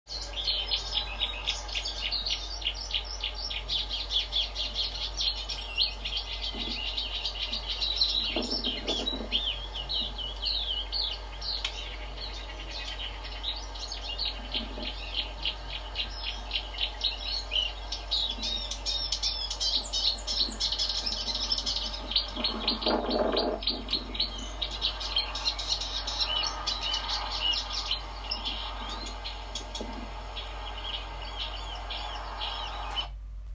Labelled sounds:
Melodious Warbler (Hippolais polyglotta)
- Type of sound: song
- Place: Moutainbikeroute en Calandpark (near Rozenburg), Rotterdam, Zuid-Holland, Netherlands
- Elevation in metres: 10
- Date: 2021-05-18 17:26